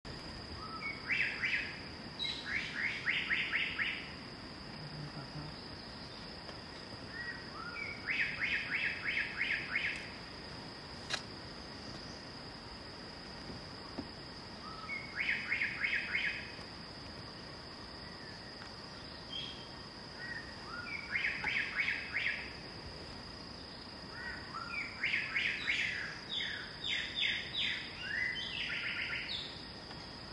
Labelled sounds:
Greater Racket-tailed Drongo (Dicrurus paradiseus)
- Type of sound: song
- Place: Ming Feng boardwalk trail at Jianfengling, Hainan Sheng, China
- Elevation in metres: 950
- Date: 2021-09-15 09:31